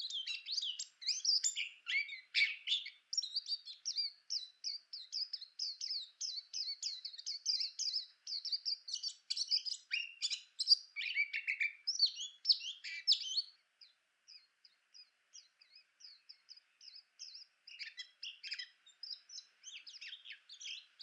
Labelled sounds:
Swinhoe's White-eye (Zosterops simplex)